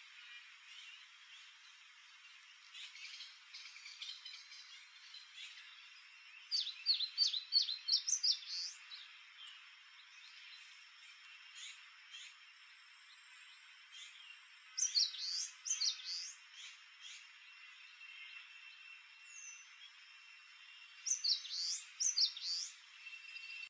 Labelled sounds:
Eastern Crowned Warbler (Phylloscopus coronatus)
- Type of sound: song